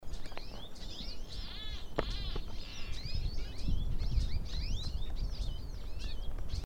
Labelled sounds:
White-tipped Plantcutter (Phytotoma rutila)
- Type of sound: song
- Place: c.1 km al W de Azul Pampa, Ruta 9, Jujuy, Argentina
- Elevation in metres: 3500
- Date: 2012-02-12 13:00